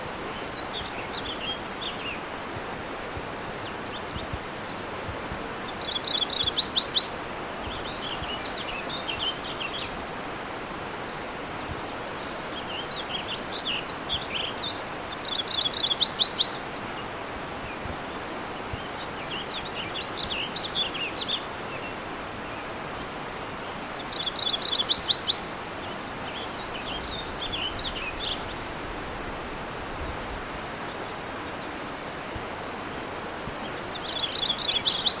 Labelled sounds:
MacGillivray's Warbler (Geothlypis tolmiei)
- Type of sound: song
- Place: Idaho (near Firth), Bingham County, Idaho, United States
- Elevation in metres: 1600
- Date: 2017-06-17 08:05
- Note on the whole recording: Recording not modified. Riparian habitat, chokecherry, dogwood, douglas fir, cottonwood, juniper. Singing atop conifer